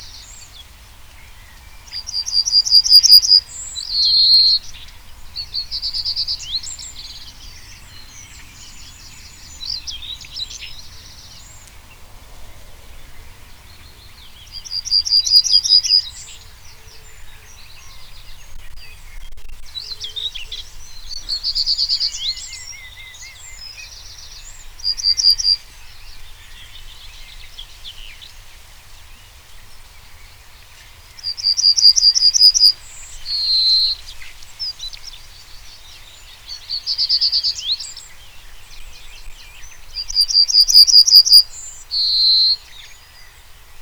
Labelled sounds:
Yellowhammer (Emberiza citrinella)
- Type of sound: song
- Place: Welwyn Hatfield (near Hatfield), Hertfordshire, England, United Kingdom
- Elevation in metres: 80
- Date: 2023-06-04 06:15